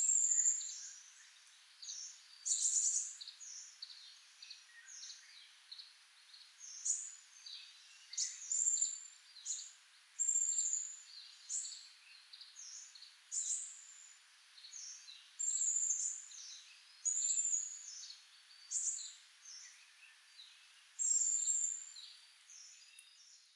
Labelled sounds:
Black-throated Sunbird (Aethopyga saturata)
- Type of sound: song